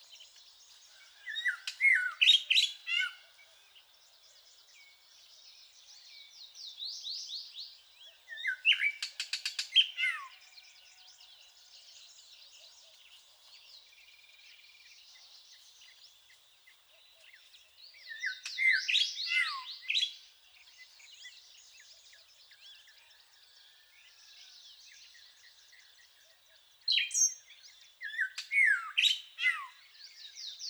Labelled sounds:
Blue Mockingbird (Melanotis caerulescens)
- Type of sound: song